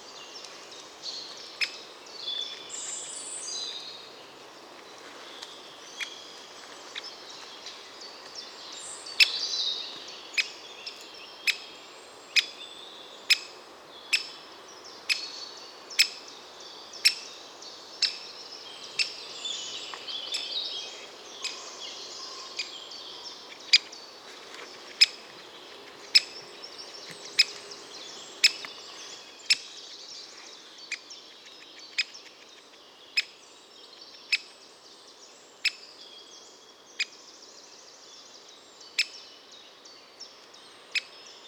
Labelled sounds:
Great Spotted Woodpecker (Dendrocopos major)